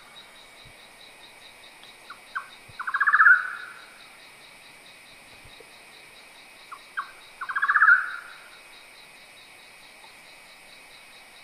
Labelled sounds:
Golden-naped Barbet (Psilopogon pulcherrimus)
- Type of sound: song